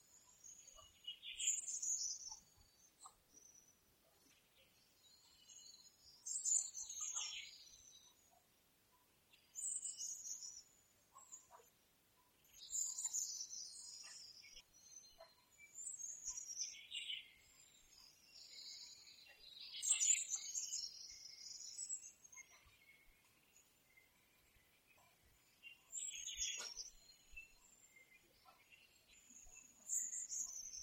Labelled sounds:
Snowy-browed Flycatcher (Ficedula hyperythra)
- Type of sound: song
- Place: Mount Kerinci, West Sumatra, Sumatra, Indonesia
- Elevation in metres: 2100
- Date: 2015-02-24 09:30